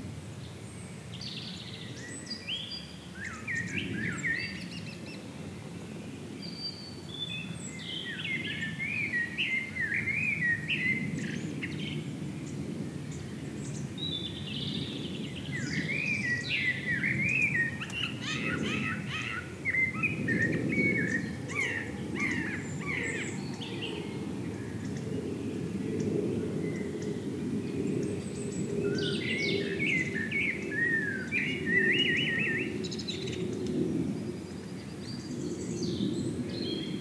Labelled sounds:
Common Blackbird (Turdus merula)